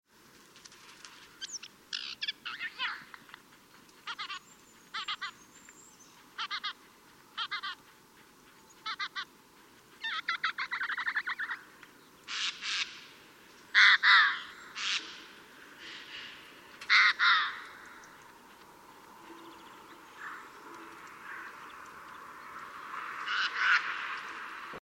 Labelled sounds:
Eurasian Jay (Garrulus glandarius)
- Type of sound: call, song
- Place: Ryholm, Västergötland, Sweden
- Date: 2009-03-28